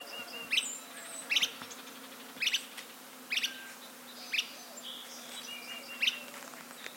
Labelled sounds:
Nutting's Flycatcher (Myiarchus nuttingi)
- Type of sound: call
- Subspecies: inquietus
- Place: Bill Williams River NWR, Arizona, United States
- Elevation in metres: 150
- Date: 2013-04-19 08:50
- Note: Calls of breeding bird perched in a palo verde on a cliffside. Followed up two days later to confirm breeding; see XC131083 and linked recordings